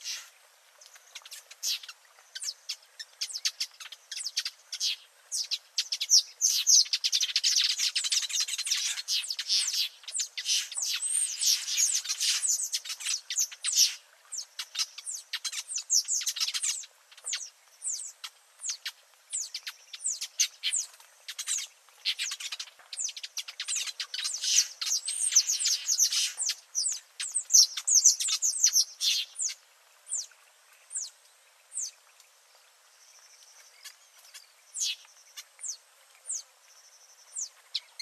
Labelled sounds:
Black-headed Weaver (Ploceus melanocephalus)